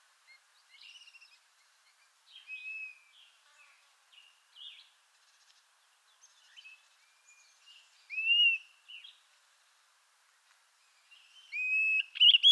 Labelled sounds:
Dusky-capped Flycatcher (Myiarchus tuberculifer)
- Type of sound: call